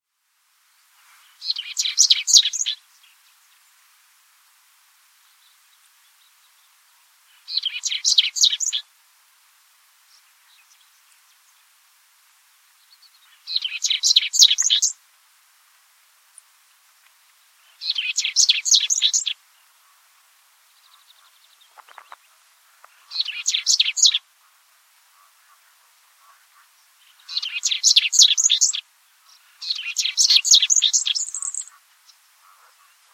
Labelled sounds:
Lark-like Bunting (Emberiza impetuani)
- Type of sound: song
- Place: Aberdeen District, Eastern Cape, South Africa
- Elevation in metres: 900
- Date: 2017-09-16 08:25
- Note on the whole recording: Calling from fence in open Karoo